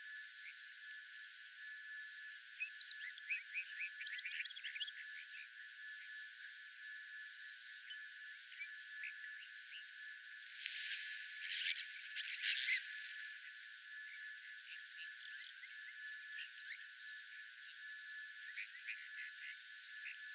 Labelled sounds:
Lark Bunting (Calamospiza melanocorys)